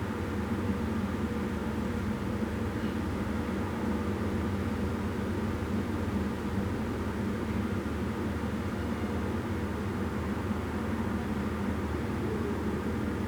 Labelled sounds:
Eurasian Eagle-Owl (Bubo bubo)
- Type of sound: song